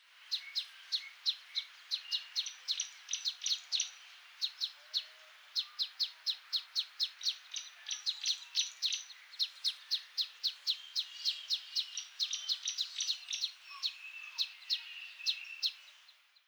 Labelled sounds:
Beautiful Sunbird (Cinnyris pulchellus)
- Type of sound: alarm call
- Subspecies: pulchellus
- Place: Garoua, Benoue, Région du Nord, Cameroon
- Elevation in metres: 200
- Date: 2017-06-11 16:00
- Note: Vigorously calling, most likely because of the presence of a snake nearby. Also in background, calls of fruit bats